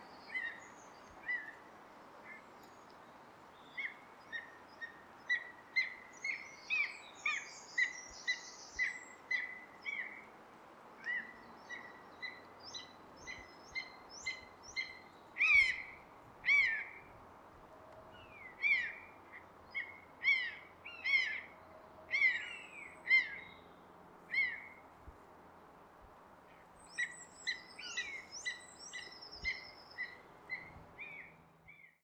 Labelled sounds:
Common Buzzard (Buteo buteo)